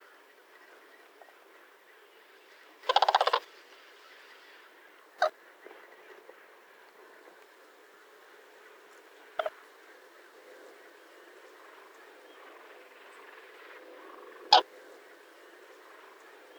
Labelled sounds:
Common Crane (Grus grus)
- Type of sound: flight call
- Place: Grosseto, Provincia di Grosseto, Toscana, Italy
- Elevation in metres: 0
- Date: 2013-11-01 15:30